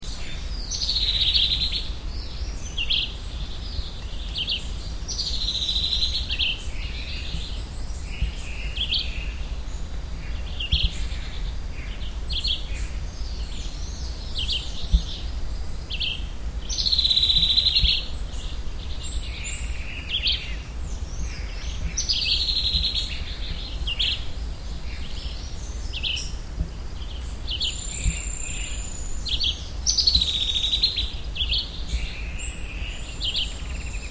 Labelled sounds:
Lesser Woodcreeper (Xiphorhynchus fuscus)
- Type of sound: song
- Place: Morro do Cachorro, Blumenau, Santa Catarina, Brazil
- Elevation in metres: 500
- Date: 2009-01-13